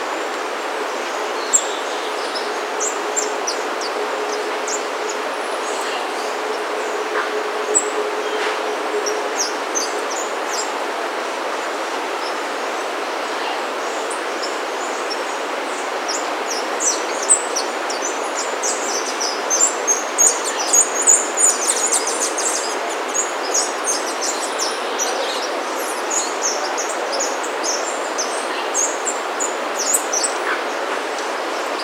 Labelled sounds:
Green-and-white Hummingbird (Elliotomyia viridicauda)